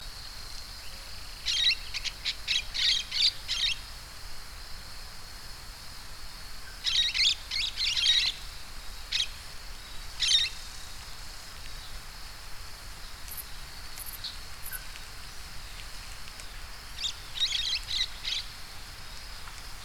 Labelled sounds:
Pileated Parrot (Pionopsitta pileata)
- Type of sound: call
- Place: Ubatuba - Pica Pau area, Sao Paulo, Brazil
- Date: 2004-07-23 16:15
- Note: ID certainty 80%. (Archiv. tape 322 side B track 19 seq. A)